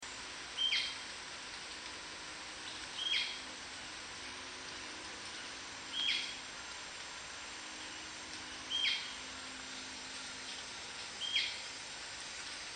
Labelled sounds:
Amazonian Royal Flycatcher (Onychorhynchus coronatus)
- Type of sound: song
- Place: Estrada para comunidade Menino Jesus, Brazil
- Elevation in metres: 30
- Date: 2014-02-14 10:15